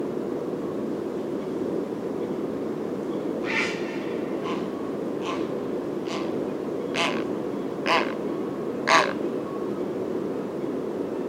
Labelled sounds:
Grey Heron (Ardea cinerea)
- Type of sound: call, flight call, nocturnal flight call
- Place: Goeree-Overflakkee (near Ooltgensplaat), Goeree-Overflakkee, Zuid-Holland, Netherlands
- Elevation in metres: 0
- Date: 2021-02-17 23:46